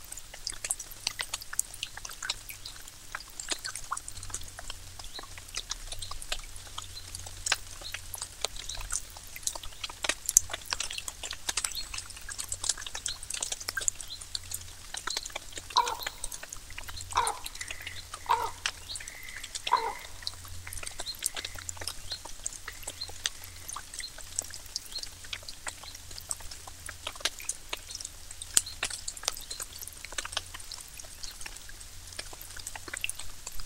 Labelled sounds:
Northern Raven (Corvus corax)
- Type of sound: call